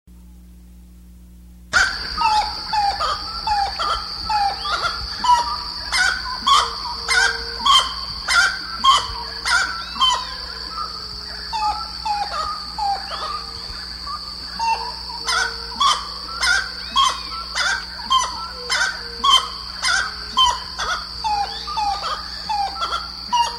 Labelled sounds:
Grey-cowled Wood Rail (Aramides cajaneus)
- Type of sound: song
- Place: Fazenda Santa Teresa, Rio Pixiam, MT, Brazil
- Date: 2002-06-06 17:15